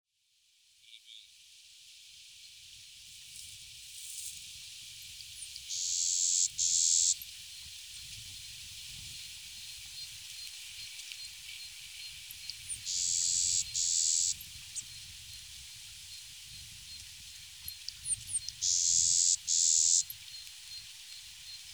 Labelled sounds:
Yellow-browed Sparrow (Ammodramus aurifrons)
- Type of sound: song
- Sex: male
- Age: adult
- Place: Cantá, Roraima, Brazil
- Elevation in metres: 80
- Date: 2022-01-12 09:02